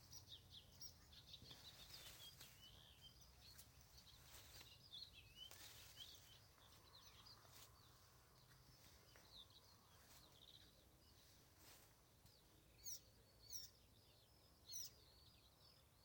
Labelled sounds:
Icterine Warbler (Hippolais icterina)
- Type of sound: song